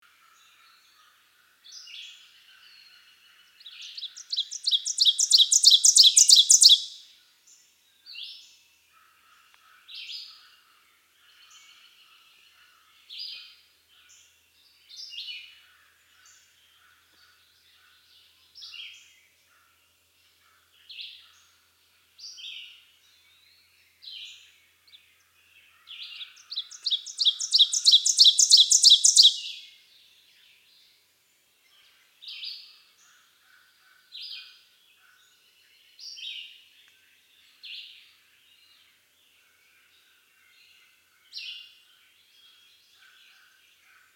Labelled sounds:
Ovenbird (Seiurus aurocapilla)
- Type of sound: song
- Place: Murphy-Hanrehan Park Reserve, Dakota, Minnesota, United States
- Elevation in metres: 300
- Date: 2013-06-08 06:10
- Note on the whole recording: Singing from a low branch (~4m up) in deciduous woodland